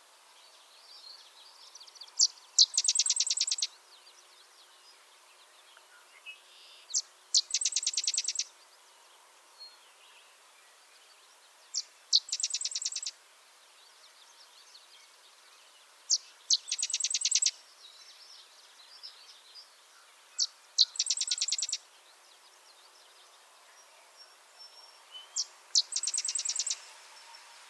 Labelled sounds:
Sedge Wren (Cistothorus stellaris)